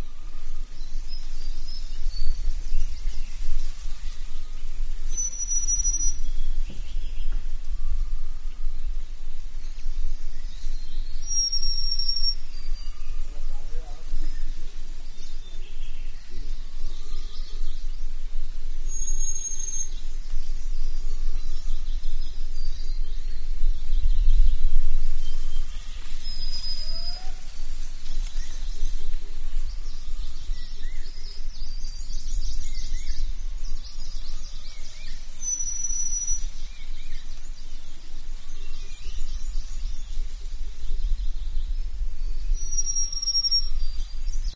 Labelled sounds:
Broad-billed Warbler (Tickellia hodgsoni)
- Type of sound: song